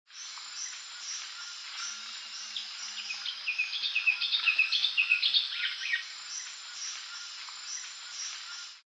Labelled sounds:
Grey Antwren (Myrmotherula menetriesii)
- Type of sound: call
- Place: Peru ARCC, Madre de Dios, Peru
- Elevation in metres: 240
- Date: 2013-02-27 05:52